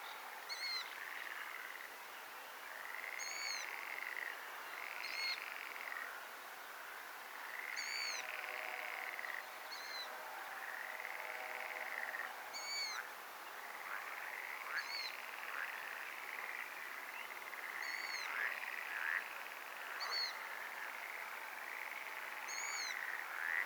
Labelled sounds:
Long-eared Owl (Asio otus)
- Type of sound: begging call